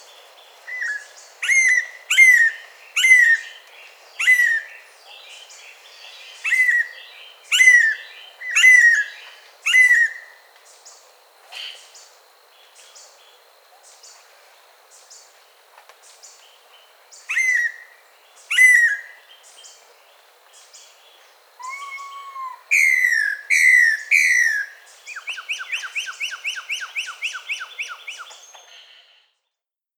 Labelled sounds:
Subtropical Cacique (Cacicus uropygialis)
- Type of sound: call
- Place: Cabanas San Isidro, Cosanga Valley, Ecuador
- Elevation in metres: 2000
- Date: 2017-09-15 08:00